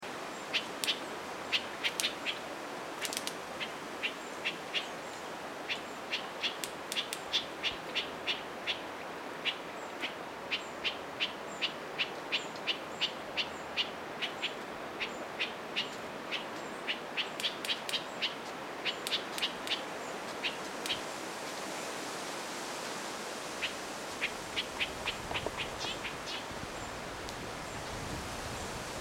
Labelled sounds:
Black-throated Wattle-eye (Platysteira peltata)
- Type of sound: call
- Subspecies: peltata
- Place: Kibuku Forest, Kenya
- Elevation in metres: 2000
- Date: 2016-11-03 13:30